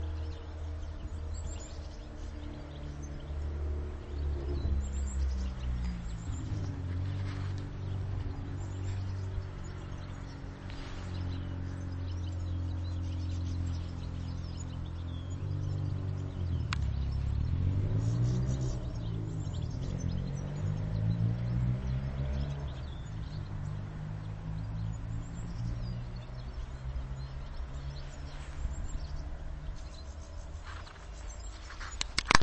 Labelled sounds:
European Goldfinch (Carduelis carduelis)
- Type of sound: call, song
- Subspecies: carduelis
- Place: Gmina Kęty (near Kęty), Powiat oświęcimski, Małopolskie, Poland
- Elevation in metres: 280
- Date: 2021-03-10 14:27